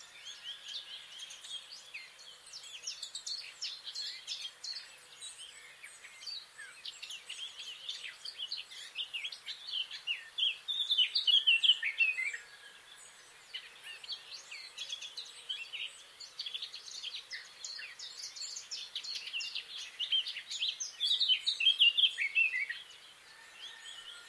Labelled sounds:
Eurasian Blackcap (Sylvia atricapilla)
- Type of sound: song